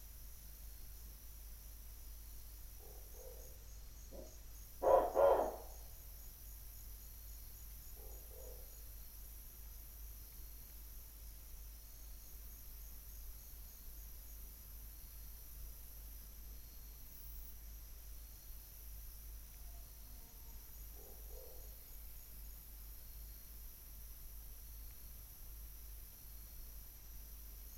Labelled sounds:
Chaco Owl (Strix chacoensis)
- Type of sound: song